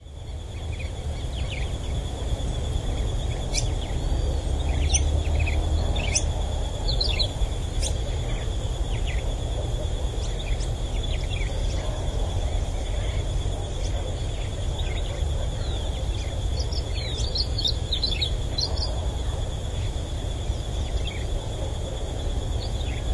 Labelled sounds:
Tawny-headed Swallow (Alopochelidon fucata)
- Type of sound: song
- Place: Nueva Hespérides- Departamento de Salto, Uruguay
- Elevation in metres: 30
- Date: 2020-05-07 08:30